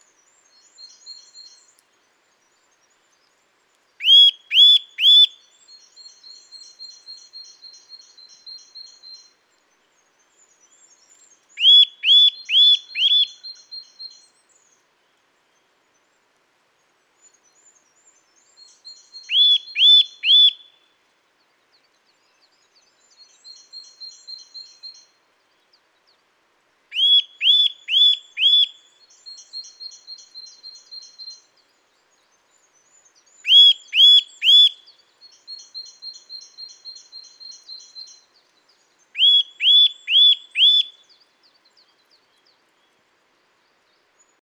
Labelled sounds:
Eurasian Nuthatch (Sitta europaea)
- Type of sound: song